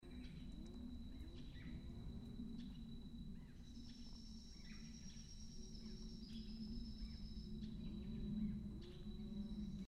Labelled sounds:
Buff-fronted Foliage-gleaner (Dendroma rufa)
- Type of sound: song
- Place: Joanópolis, São Paulo, Brazil
- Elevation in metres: 850
- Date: 2014-02-13 10:00